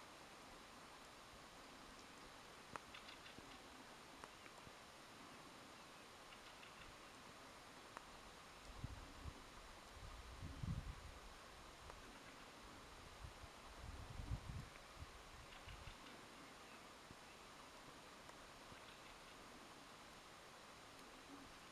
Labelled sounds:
Fieldfare (Turdus pilaris)
- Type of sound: song